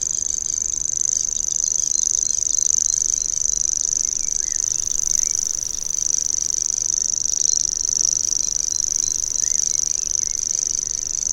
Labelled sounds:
Sedge Warbler (Acrocephalus schoenobaenus)
- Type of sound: song